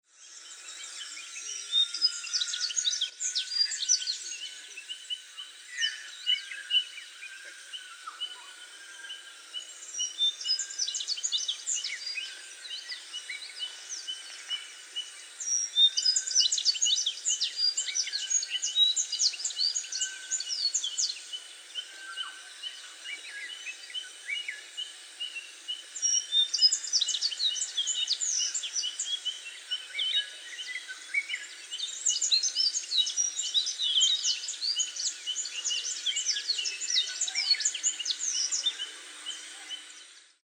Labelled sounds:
Southern Citril (Crithagra hyposticta)
- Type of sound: song
- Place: Amani Mountain Reserve, Tanga, Tanzania
- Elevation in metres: 950
- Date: 2011-11-05 09:04
- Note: Habitat: secondary tropical forest and gardens